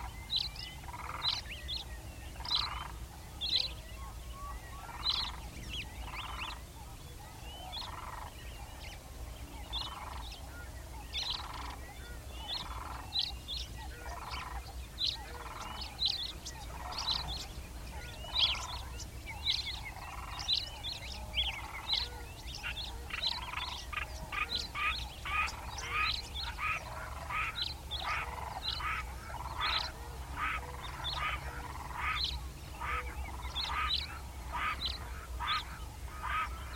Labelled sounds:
Blue Crane (Grus paradisea)
- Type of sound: call